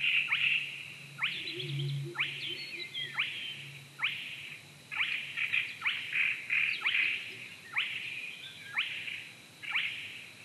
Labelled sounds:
Great Reed Warbler (Acrocephalus arundinaceus)
- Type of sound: song